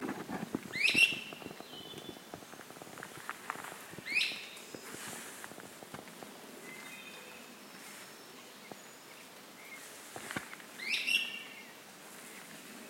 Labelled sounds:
Great Crested Flycatcher (Myiarchus crinitus)
- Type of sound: song
- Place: Otonabee-South Monaghan (near Peterborough), Peterborough County, Ontario, Canada
- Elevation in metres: 200
- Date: 2015-07-01 06:30
- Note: Singing above in trees above Thorn road